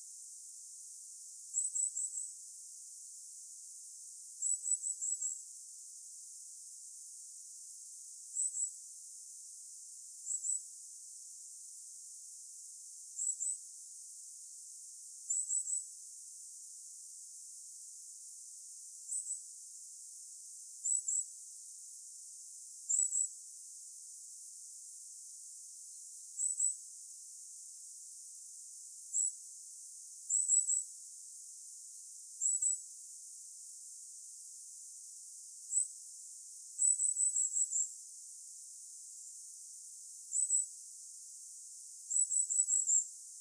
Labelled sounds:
Goldcrest (Regulus regulus)
- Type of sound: call